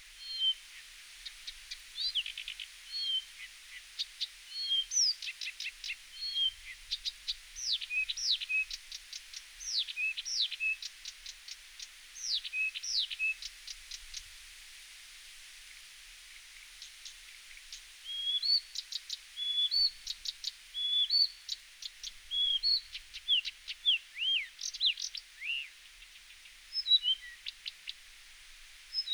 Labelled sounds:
Blyth's Reed Warbler (Acrocephalus dumetorum)
- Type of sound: song